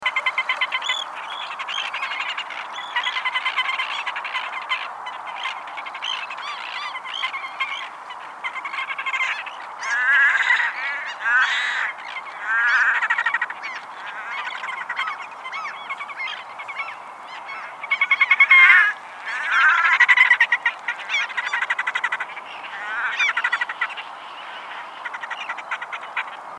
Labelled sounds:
Red-necked Grebe (Podiceps grisegena)
- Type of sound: call
- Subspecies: holbollii
- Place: Westchester Lagoon, Anchorage, Anchorage, Alaska, United States
- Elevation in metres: 0
- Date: 2015-05-28 07:13